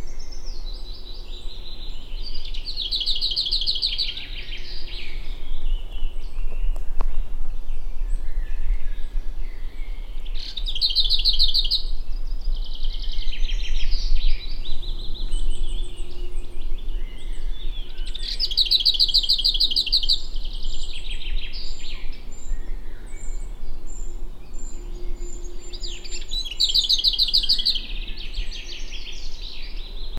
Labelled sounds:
Lesser Whitethroat (Curruca curruca)
- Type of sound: song